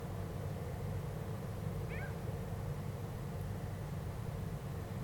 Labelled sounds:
Mediterranean Gull (Ichthyaetus melanocephalus)
- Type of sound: flight call, nocturnal flight call
- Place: Montpellier, Hérault, Occitanie, France
- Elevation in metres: 40
- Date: 2020-04-06 23:08